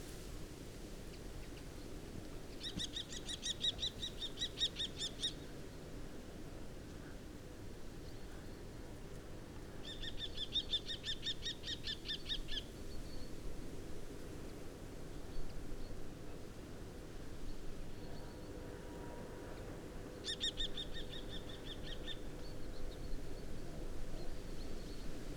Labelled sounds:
Common Kestrel (Falco tinnunculus)
- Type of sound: call, flight call
- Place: Ryedale District (near Weaverthorpe), North Yorkshire, England, United Kingdom
- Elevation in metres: 110
- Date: 2020-08-30 07:29